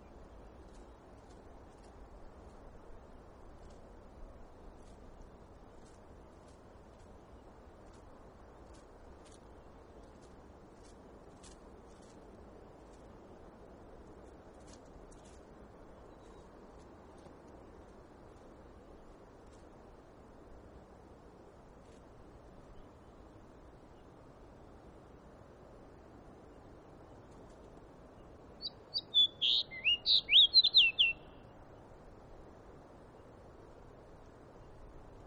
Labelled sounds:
Red Fox Sparrow (Passerella iliaca)
- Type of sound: song